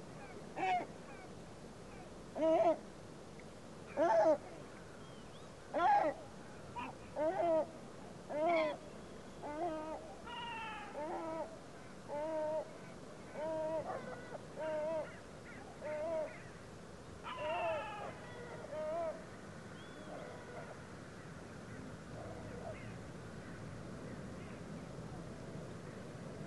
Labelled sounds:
Great Black-backed Gull (Larus marinus)
- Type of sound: flight call